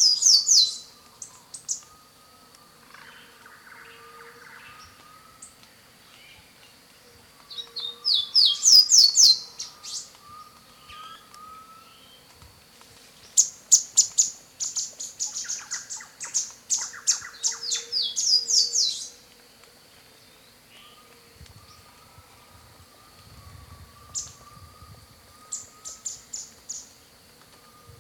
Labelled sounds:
Golden-crowned Warbler (Basileuterus culicivorus)